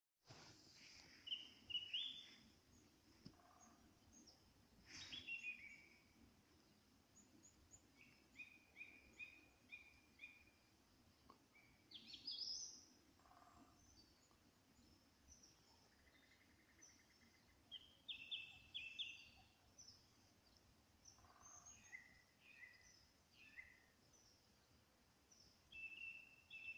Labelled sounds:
Song Thrush (Turdus philomelos)
- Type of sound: call
- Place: Selva (near Santa Coloma de Farners), Gerona, Cataluña, Spain
- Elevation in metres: 150
- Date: 2015-04-15 10:30
- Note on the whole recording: Sorry my english very bad, you know that kind is I think is Turdus spp